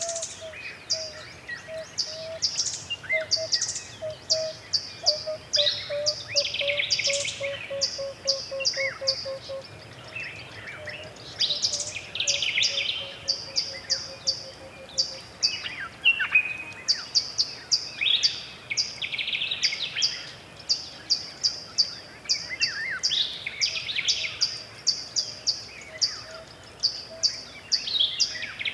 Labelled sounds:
Amethyst Sunbird (Chalcomitra amethystina)
- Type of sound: call